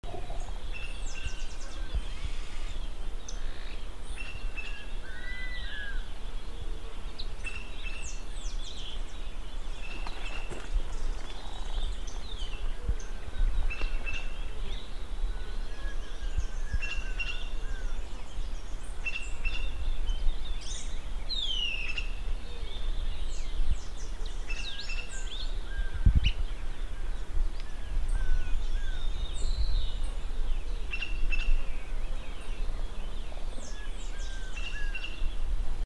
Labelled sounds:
White-tailed Jay (Cyanocorax mystacalis)
- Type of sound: call
- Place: Quebrada Shambo, Zona Reservada Laquipampa, Ferrenafe, Lambayeque, Peru
- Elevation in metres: 1400
- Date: 2006-02-18 9:12